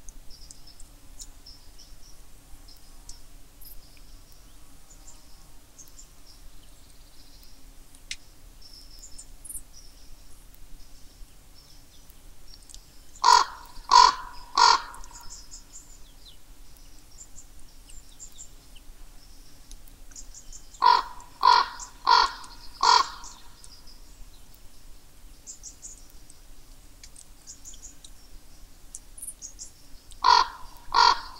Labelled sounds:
Northern Raven (Corvus corax)
- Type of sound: call